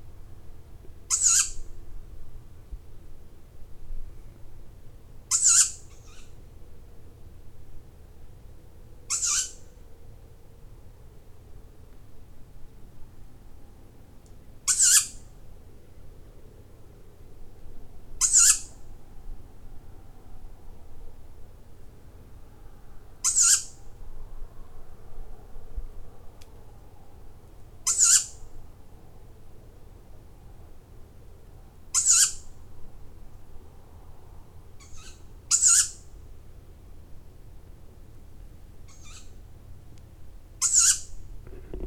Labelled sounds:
Tawny Owl (Strix aluco)
- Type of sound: begging call